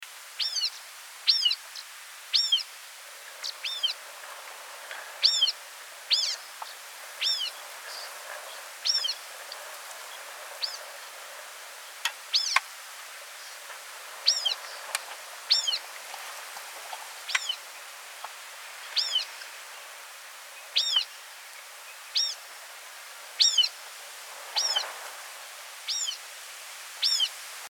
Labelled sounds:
Churring Cisticola (Cisticola njombe)
- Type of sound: call
- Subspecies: mariae
- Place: Malawi, Nyika NP, grassland nr Chowo Forest, Rumphi, Northern Region
- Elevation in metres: 2200
- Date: 2015-11-30 16:53
- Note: I'm not quite 100% sure that this is the cisticola]